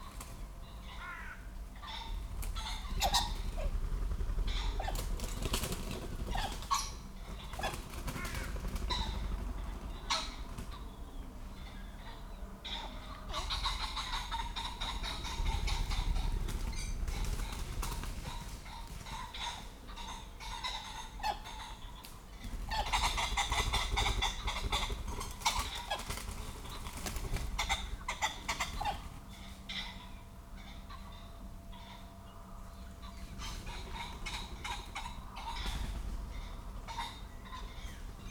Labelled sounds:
Common Pheasant (Phasianus colchicus)
- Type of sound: call, flight call
- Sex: female, male
- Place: Ryedale District (near West Lutton), North Yorkshire, England, United Kingdom
- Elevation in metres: 100
- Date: 2017-11-04 16:56
- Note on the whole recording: Pheasant calls soundscape ... not filtered ... open lavaliers clipped to sandwich box ... birds coming through cover into a small wood then heading to roost ... all sorts of back ground noise